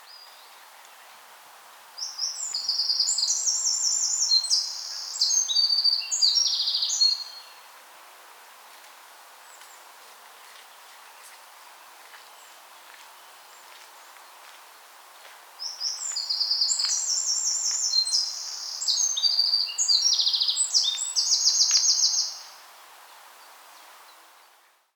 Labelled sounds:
Eurasian Wren (Troglodytes troglodytes)
- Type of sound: song